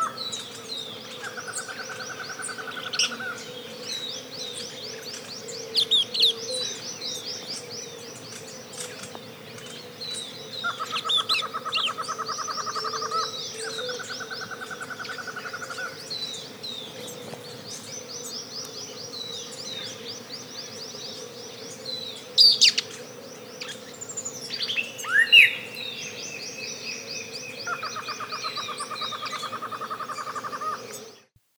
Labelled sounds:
Tumbesian Tyrannulet (Phaeomyias tumbezana)
- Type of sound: call, song
- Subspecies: tumbezana
- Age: adult
- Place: Bosque del Pómac, Ferreñafe, Lambayeque, Peru
- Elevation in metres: 70
- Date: 2009-06-01 06:00
- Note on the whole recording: Natural dawn song from a bird (same as in XC531278) in arid woodland. Unfortunately, the dawn song of the Phaeomyias is competing with both Myiarchus semirufus and Thamnophilus bernardi for dominance in this recording